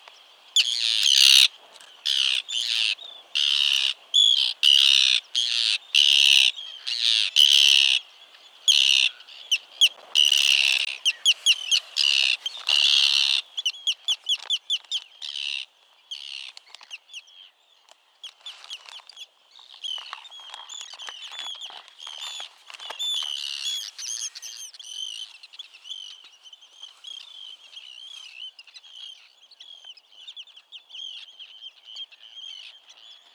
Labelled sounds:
Arctic Tern (Sterna paradisaea)
- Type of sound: alarm call, call, flight call
- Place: Rif, Iceland
- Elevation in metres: 10
- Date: 2018-07-17 18:00